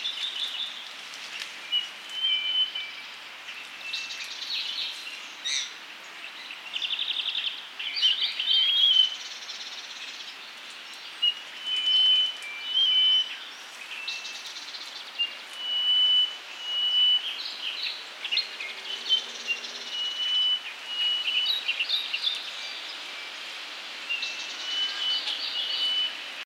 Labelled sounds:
Little Grassbird (Poodytes gramineus)
- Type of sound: song